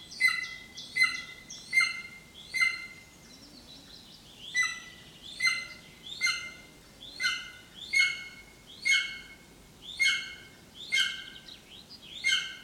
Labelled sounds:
Golden Eagle (Aquila chrysaetos)